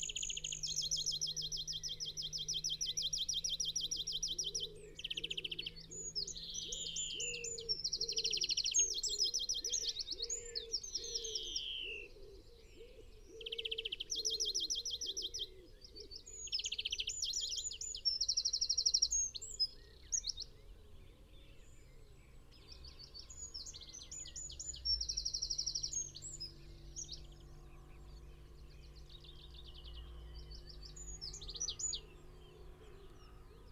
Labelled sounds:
European Greenfinch (Chloris chloris)